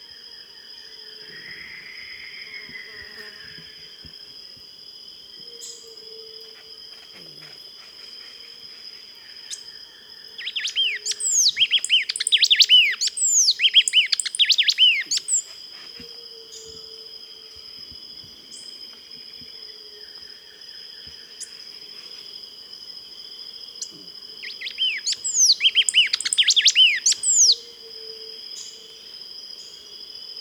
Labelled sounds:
Grey-headed Tanager (Eucometis penicillata)
- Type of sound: song